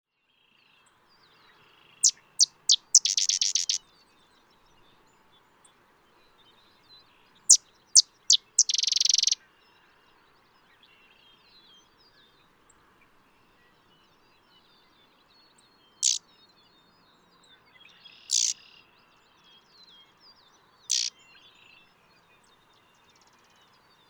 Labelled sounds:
Sedge Wren (Cistothorus stellaris)
- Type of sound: alarm call, call, song
- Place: Sauer Prairie Kame Forest Preserve, Kane County, Illinois, United States
- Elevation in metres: 220
- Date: 2020-06-11 07:28
- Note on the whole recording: Five cuts (nearly back-to-back) of the same singing male, who would perch about 0.5m above ground to sing before dropping down to forage for a few minutes. Most of the calls are concentrated in the first three minutes; the remaining eleven minutes consist almost entirely of songs